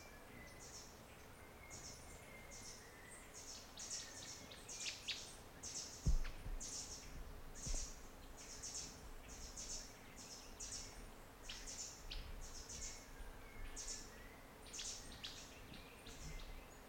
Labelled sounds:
Lesser Violetear (Colibri cyanotus)
- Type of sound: song